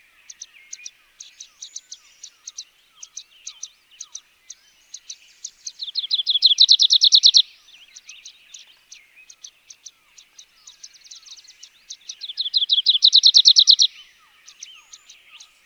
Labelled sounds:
Grace's Warbler (Setophaga graciae)